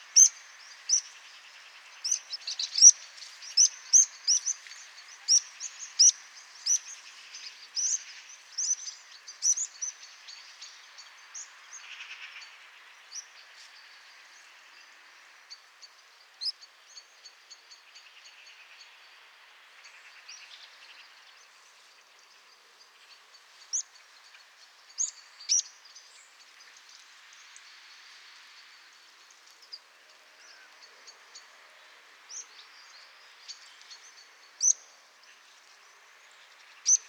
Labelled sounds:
Water Pipit (Anthus spinoletta)
- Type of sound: flight call